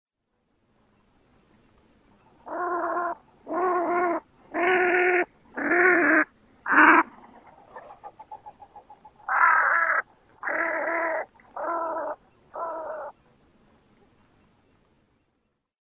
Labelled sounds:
Rosy-billed Pochard (Netta peposaca)
- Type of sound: alarm call
- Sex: female
- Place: Estancia La Verdosa (San Enrique), Partido de 25 de Mayo, Buenos Aires, Argentina., Argentina
- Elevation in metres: 25